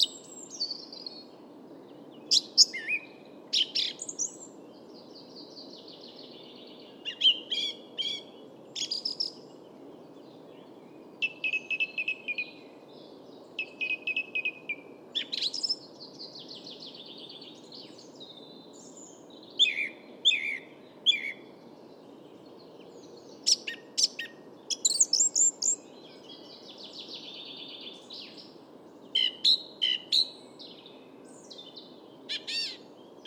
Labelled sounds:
Song Thrush (Turdus philomelos)
- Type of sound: song